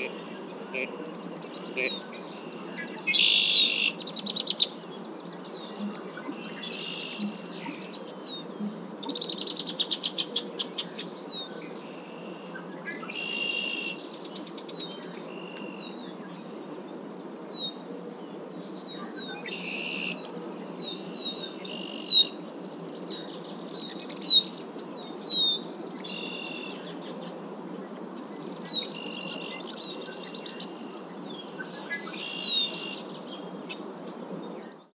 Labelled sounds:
Red-winged Blackbird (Agelaius phoeniceus)